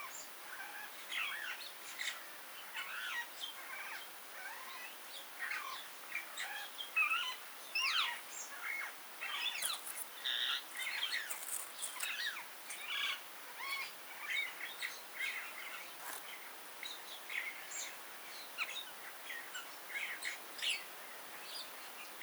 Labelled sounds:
Rose-ringed Parakeet (Psittacula krameri)
- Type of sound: call